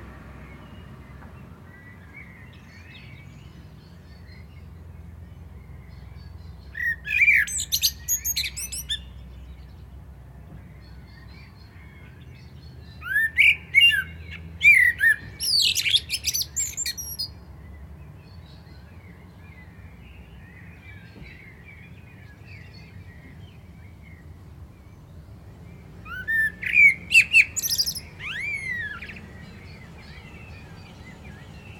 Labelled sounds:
Common Blackbird (Turdus merula)
- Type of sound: song